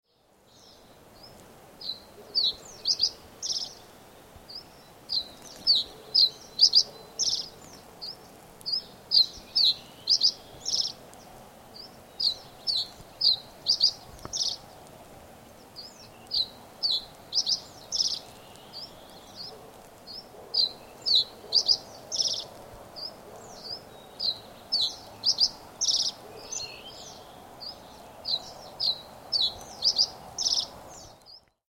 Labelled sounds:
Common Reed Bunting (Emberiza schoeniclus)
- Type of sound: song
- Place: Hotelli Kuusamon Portti, Kajaanintie 151, 93999 Kuusamo, Finland
- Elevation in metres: 214
- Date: 2011-06-04 02:22